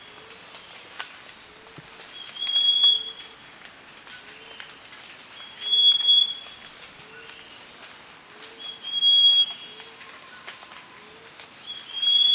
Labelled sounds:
Rufous-winged Philentoma (Philentoma pyrhoptera)
- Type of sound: song
- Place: Rainforest Discovery Center, Forest Trail, Sepilok, Sandakan, Sabah, Malaysia
- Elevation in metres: 20
- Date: 2013-08-19 09:00
- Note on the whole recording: I played back the first part of this song to confirm the ID then continued to record the bird